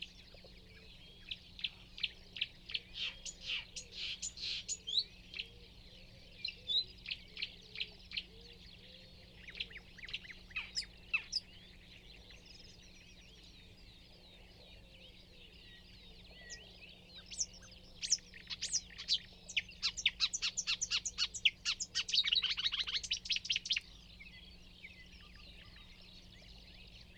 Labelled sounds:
Marsh Warbler (Acrocephalus palustris)
- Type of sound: song